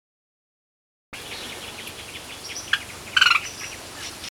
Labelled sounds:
Rusty-fronted Tody-Flycatcher (Poecilotriccus latirostris)
- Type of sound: call
- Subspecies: austroriparius
- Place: Santa Maria do Tapará (várzea), Santarém, Pará, Brazil
- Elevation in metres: 10
- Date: 2014-11-02 09:00